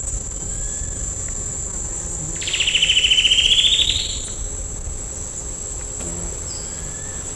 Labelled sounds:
Striped Woodcreeper (Xiphorhynchus obsoletus)
- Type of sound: song
- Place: Noel Kempff Mercado National Park, Lago Caiman, Bolivia
- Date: 2002-12-13 08:25
- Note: Perch height ? m. Distance to mike: ? m. single vocalisation. Habitat: Evergreen lowland forest, Seasonally flooded forest. Ref: NKM16A385